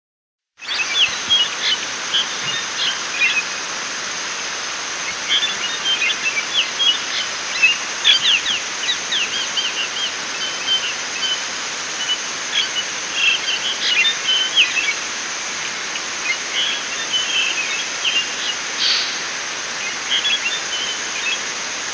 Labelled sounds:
Blue-collared Parrot (Geoffroyus simplex)
- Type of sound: call
- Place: Dablin Creek, Tabubil, Western Province, Papua New Guinea
- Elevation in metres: 850
- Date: 1993-10-09 09:05